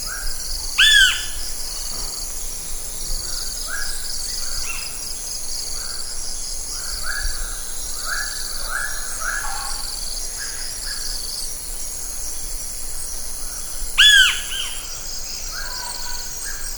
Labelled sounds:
Blue-winged Pitta (Pitta moluccensis)
- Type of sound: call